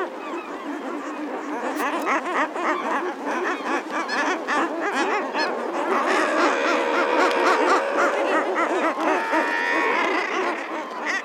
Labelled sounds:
Common Murre (Uria aalge)
- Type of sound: call